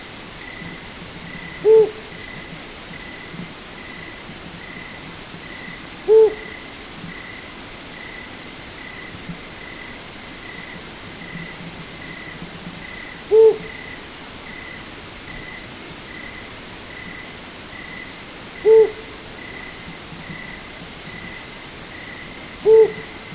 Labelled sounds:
Flammulated Owl (Psiloscops flammeolus)
- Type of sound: call